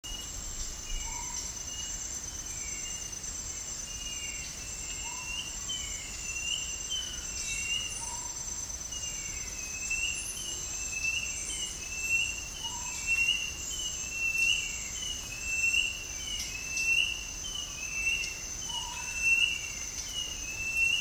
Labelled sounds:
Cinereous Mourner (Laniocera hypopyrra)
- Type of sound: song
- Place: Centro de Investigación y Conservación de Río Los Amigos (CICRA), Peru
- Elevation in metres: 260
- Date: 2018-07-22 07:30